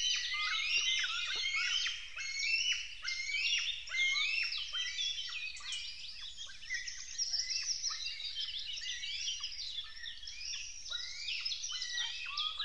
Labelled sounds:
White-tailed Eagle (Haliaeetus albicilla)
- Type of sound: begging call